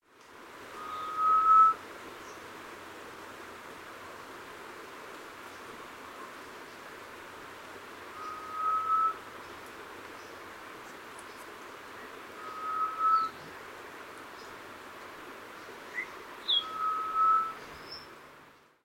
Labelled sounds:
Rufous-throated Partridge (Arborophila rufogularis)
- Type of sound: call
- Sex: female
- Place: Doi Ang Khang, North Western Thailand, Thailand
- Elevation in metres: 1400
- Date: 2011-12-16 06:00